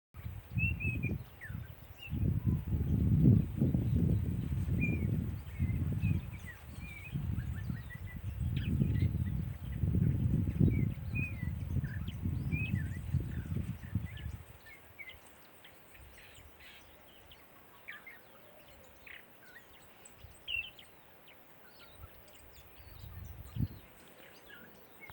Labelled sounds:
Spotted Palm Thrush (Cichladusa guttata)
- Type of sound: call, song
- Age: adult
- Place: Osoit, oloitoktok, Kenya
- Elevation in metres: 1400
- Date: 2020-02-03 09:02
- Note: bird moving on the ground while pecking